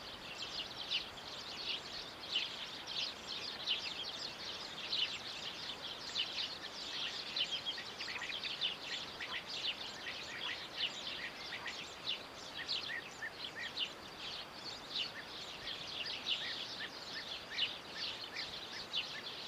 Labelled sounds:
Common Quail (Coturnix coturnix)
- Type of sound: song